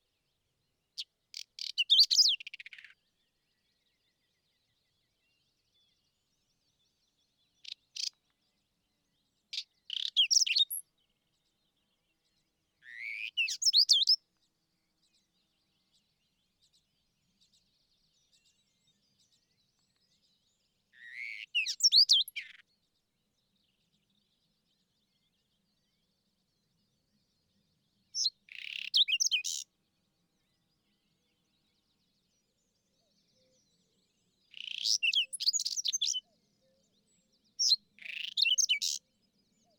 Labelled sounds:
Whinchat (Saxicola rubetra)